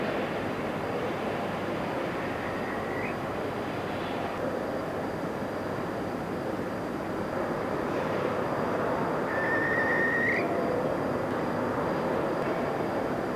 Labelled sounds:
Western Barn Owl (Tyto alba)
- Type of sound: nocturnal flight call
- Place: Plaça Vila VNG - Catalunya, Spain
- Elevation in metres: 20
- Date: 2022-10-04 23:50